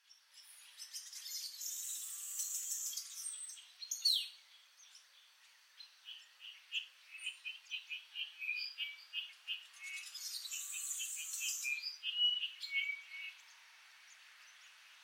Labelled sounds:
Vieillot's Black Weaver (Ploceus nigerrimus)
- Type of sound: song
- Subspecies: nigerrimus
- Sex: male
- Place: TASOK grounds, Kinshasa, Congo (Democratic Republic)
- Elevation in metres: 340
- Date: 2016-02-06 08:00
- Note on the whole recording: Single birds singing at regular intervals